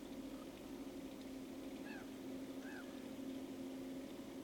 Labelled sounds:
Black-headed Gull (Chroicocephalus ridibundus)
- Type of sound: nocturnal flight call
- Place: BARONVILLE Ma campagne (near Beauraing), Namur, Wallonie, Belgium
- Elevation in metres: 180
- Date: 2022-03-15 22:06